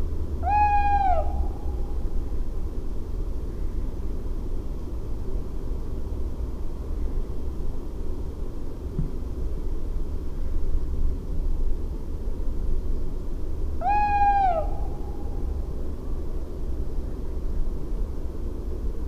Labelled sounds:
Tawny Owl (Strix aluco)
- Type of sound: song